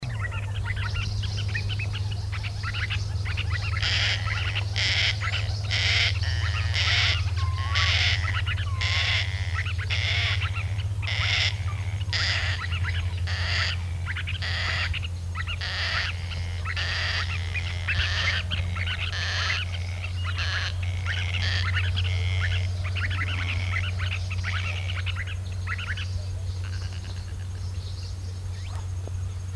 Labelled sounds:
Snail Kite (Rostrhamus sociabilis)
- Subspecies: sociabilis
- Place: Manabí: La Segua marsh (Chone lakes), Ecuador
- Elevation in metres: 18
- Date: 2015-03-25 10:45
- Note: Calls 2 birds, one while swooping down over ground. Marsh edge